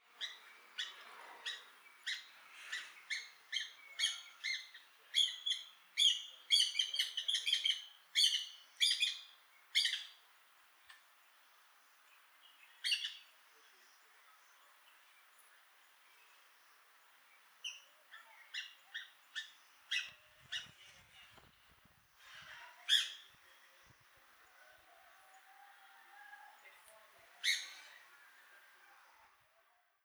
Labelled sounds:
Piapiac (Ptilostomus afer)
- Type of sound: call
- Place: Garoua (Maraouaré), Benoue, Région du Nord, Cameroon
- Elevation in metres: 190
- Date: 2017-06-10 10:00